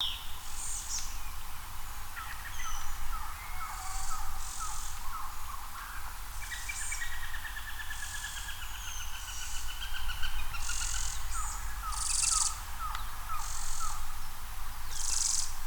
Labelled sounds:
Crescent-chested Warbler (Oreothlypis superciliosa)
- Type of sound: song
- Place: Mitzitón, San Cristóbal de las Casas, Chiapas, Mexico
- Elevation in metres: 2500
- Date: 2007-06-15 10:00